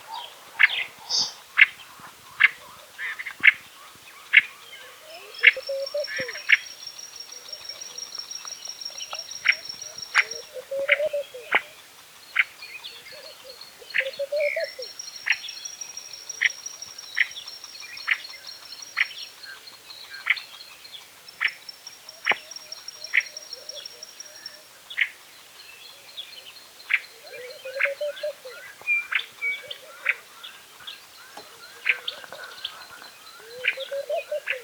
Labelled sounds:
Brown-crowned Tchagra (Tchagra australis)
- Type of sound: call
- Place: Klerksdorp, Southern DC, North West, South Africa
- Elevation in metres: 1400
- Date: 2019-02-24 06:30